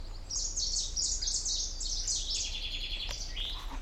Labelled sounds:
Green Warbler (Phylloscopus nitidus)
- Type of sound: song
- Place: Krimbos, De Cocksdorp, Texel, Noord-Holland, Netherlands
- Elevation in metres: 0
- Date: 2020-06-10 08:30